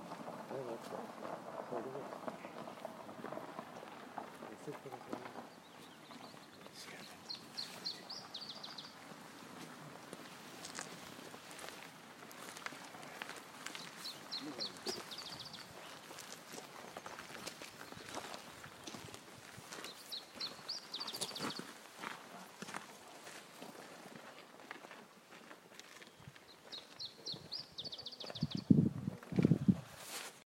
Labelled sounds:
Iberian Chiffchaff (Phylloscopus ibericus)
- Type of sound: song